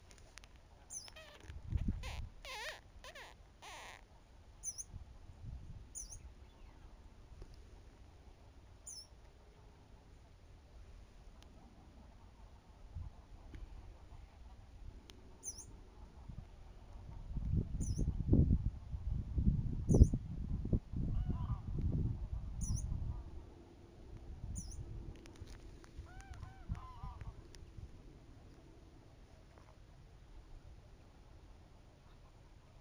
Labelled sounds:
Yellow-browed Warbler (Phylloscopus inornatus)
- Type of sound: call